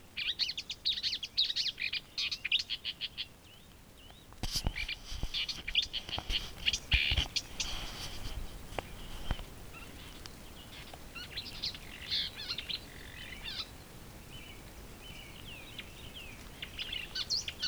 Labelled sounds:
Marsh Warbler (Acrocephalus palustris)
- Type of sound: dawn song